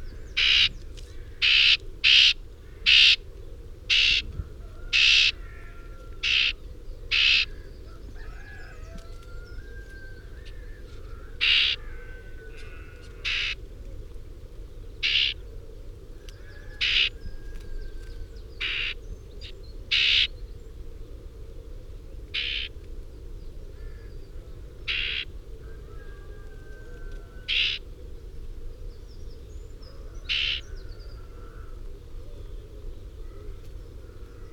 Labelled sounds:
Common Whitethroat (Curruca communis)
- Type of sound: call